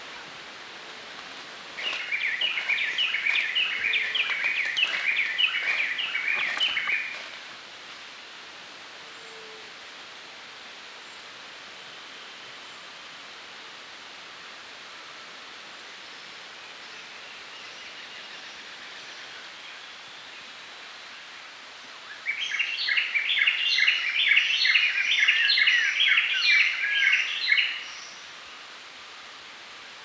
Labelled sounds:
Buff-breasted Wren (Cantorchilus leucotis)
- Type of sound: duet
- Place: Rio Araguaia, Parque Estadual do Cantão, Pium, Tocantins, Brazil
- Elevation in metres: 170
- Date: 2000-01-22 10:16
- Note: DCB 304-1c